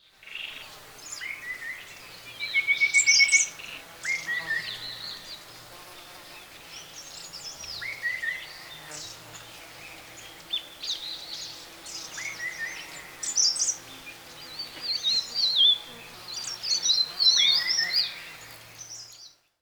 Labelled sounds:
Streak-breasted Scimitar Babbler (Pomatorhinus ruficollis)
- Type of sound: song
- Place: Sindhupalchok (near Helambu), Bagmati, Central Region, Nepal
- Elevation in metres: 3500
- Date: 2013-03-25 09:00